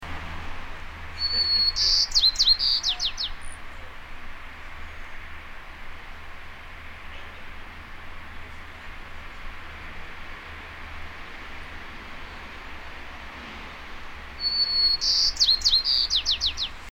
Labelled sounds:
White-crowned Sparrow (Zonotrichia leucophrys)
- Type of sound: song
- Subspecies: pugetensis
- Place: Camas Hill, Metchosin, Vancouver Island, BC, Canada
- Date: 2013-04-25 08:11